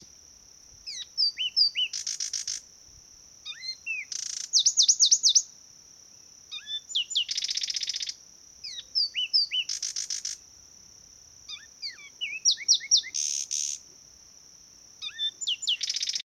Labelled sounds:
Zapata Wren (Ferminia cerverai)
- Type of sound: song
- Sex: male
- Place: Cienaga de Zapata, Matanzas, Cuba
- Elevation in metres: 10
- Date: 2018-04-06 08:30
- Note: Male (based on style and longevity of song) on open perch ca. 3 meters high, singing for considerable time. Recorded on Nikon D500 camera, no alteration. Still photos available